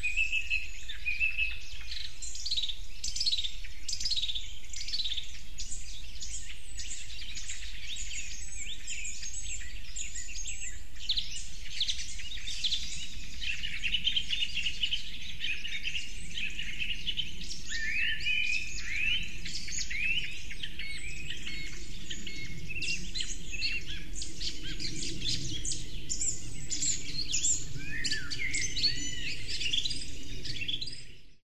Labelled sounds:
Song Thrush (Turdus philomelos)
- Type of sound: song